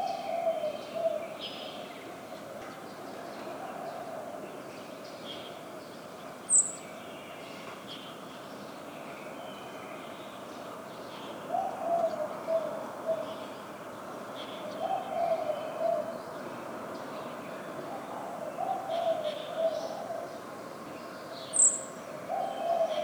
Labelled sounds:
Pale Thrush (Turdus pallidus)
- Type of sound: call